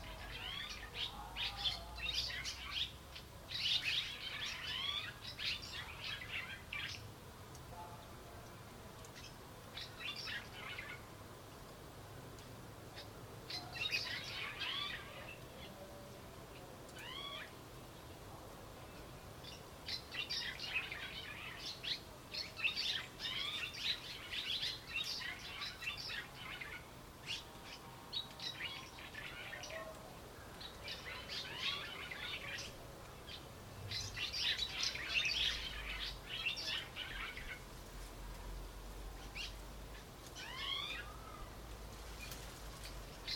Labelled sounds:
Red-rumped Swallow (Cecropis daurica)